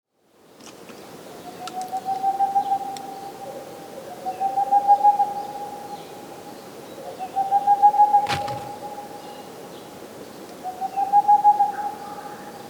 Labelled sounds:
Boreal Owl (Aegolius funereus)
- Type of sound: song
- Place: Älvdalen Municipality, Dalarna County, Sweden
- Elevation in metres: 700
- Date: 2022-05-30 02:30